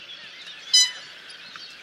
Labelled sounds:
Eurasian Coot (Fulica atra)
- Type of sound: alarm call, call
- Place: Limni Agias, Chania, Crete, Greece
- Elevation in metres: 40
- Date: 2013-05-06 06:00
- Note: RALLIDAE at Lake Agia (Limni Agias), short very high pitched sound. Structure of sonogram fits Fulica atra, but very high pitched compared with other recordings on XC!